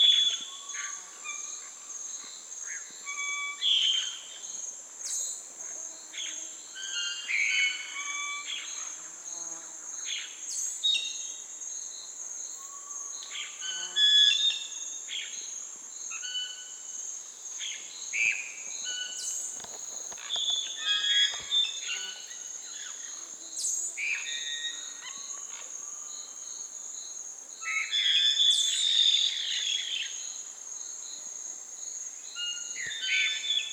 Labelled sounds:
White-bellied Parrot (Pionites leucogaster)
- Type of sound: call, song, subsong
- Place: Concessie Maderera, Nicolas Suarez, Departamento de Pando, Bolivia
- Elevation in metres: 320
- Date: 2021-10-10 18:28
- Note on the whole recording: 5 Pionites leucogaster in top of tall tree